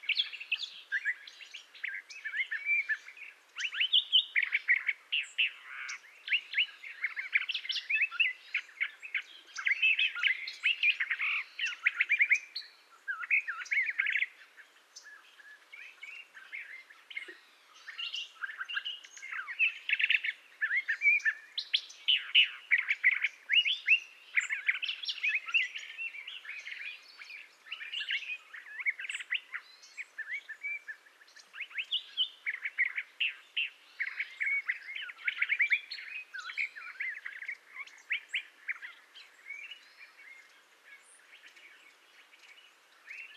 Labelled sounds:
Curve-billed Thrasher (Toxostoma curvirostre)
- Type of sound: song